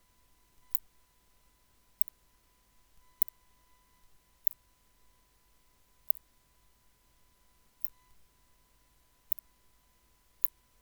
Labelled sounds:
Long-tailed Speckled Bush-cricket (Leptophyes laticauda)